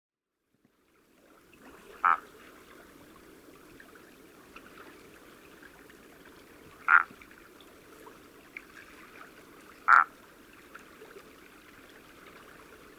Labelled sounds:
Red-throated Loon (Gavia stellata)
- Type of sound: call
- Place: Helgøya, Ringsaker, Hedmark, Norway
- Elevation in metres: 280
- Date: 2019-04-10 14:13